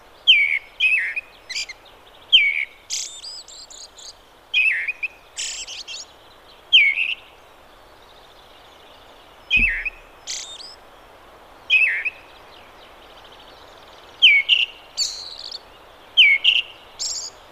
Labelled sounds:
Eyebrowed Thrush (Turdus obscurus)
- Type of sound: song